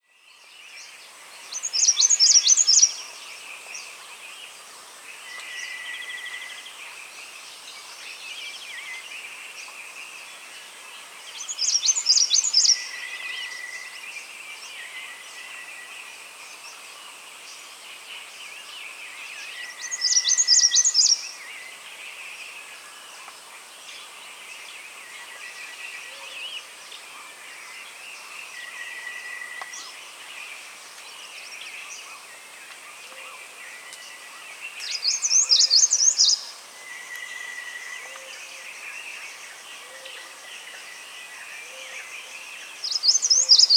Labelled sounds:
Davison's Leaf Warbler (Phylloscopus intensior)
- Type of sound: song
- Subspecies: muleyitensis
- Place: Doi Lang West Slope, Doi Pha Hom Pok National Park, Fang, Chiang Mai, Thailand
- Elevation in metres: 1700
- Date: 2019-02-24 07:31